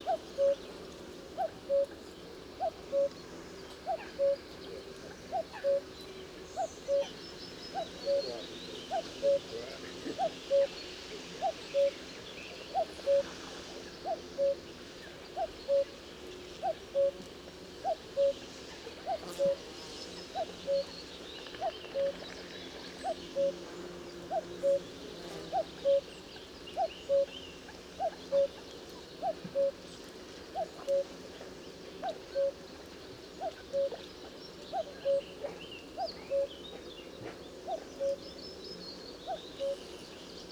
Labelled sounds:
Common Cuckoo (Cuculus canorus)
- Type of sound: song
- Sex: male
- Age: adult
- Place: RSPB Ham Wall, Somerset, England, United Kingdom
- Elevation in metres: 0
- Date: 2023-05-17 12:40
- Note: This was one of at least 4 singing males at the reserve. It was difficult to judge how far away the bird was from me, but I would say it was a distance of at least 100 feet. It was great to hear so many at the reserve, however, it was probably because there were so many Reed Warblers to parasitise. Normalised to -3db